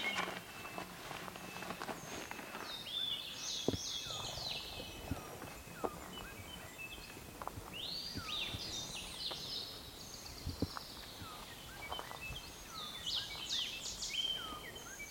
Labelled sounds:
Rufous Wren (Cinnycerthia unirufa)
- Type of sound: song